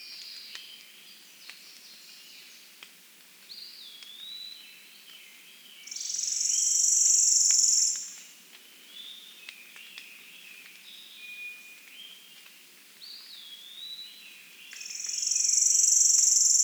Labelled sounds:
Worm-eating Warbler (Helmitheros vermivorum)
- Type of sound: song